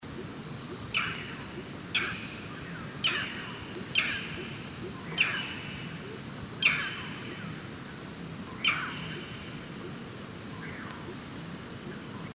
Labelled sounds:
Striated Heron (Butorides striata)
- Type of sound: flight call
- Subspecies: striata
- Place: Manabí: Río Ayampe, Ecuador
- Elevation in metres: 25
- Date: 1990-12-30 5:30